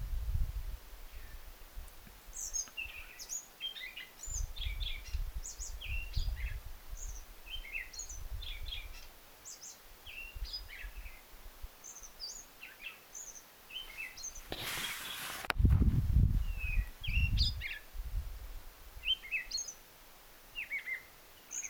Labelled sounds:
Cape Robin-Chat (Cossypha caffra)